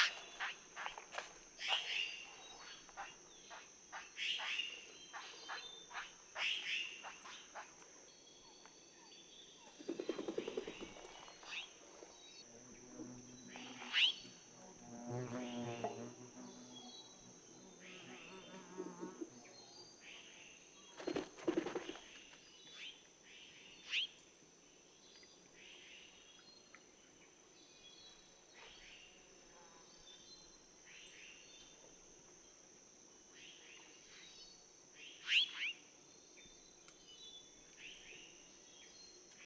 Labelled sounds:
Transvolcanic Jay (Aphelocoma ultramarina)
- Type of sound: call